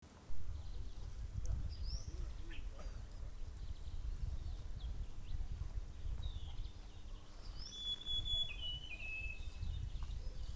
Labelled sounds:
Black-headed Sibia (Heterophasia desgodinsi)
- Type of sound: song
- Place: Bao Shan Shi, Yun Nan Sheng, China
- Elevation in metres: 1600
- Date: 2023-01-26 18:40